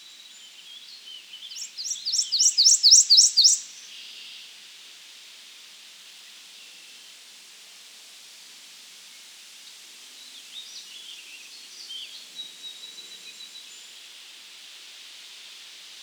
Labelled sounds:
Prothonotary Warbler (Protonotaria citrea)
- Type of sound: song